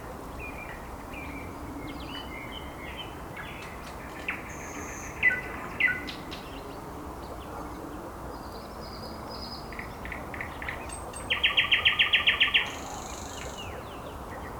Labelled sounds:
Thrush Nightingale (Luscinia luscinia)
- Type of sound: song